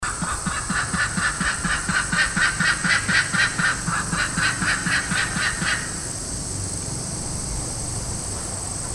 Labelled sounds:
Invisible Rail (Habroptila wallacii)
- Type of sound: call
- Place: north of Weda Resort, Central Halmahera, North Maluku (approx location), Indonesia
- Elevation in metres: 120
- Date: 2014-08-25 14:25
- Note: Same bird as XC193802